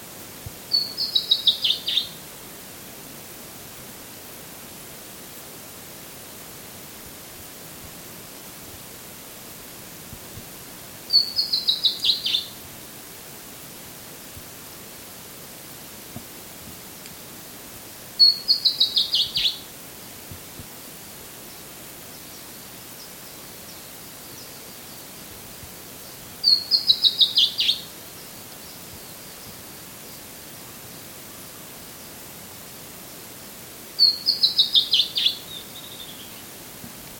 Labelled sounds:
Bertoni's Antbird (Drymophila rubricollis)
- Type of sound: song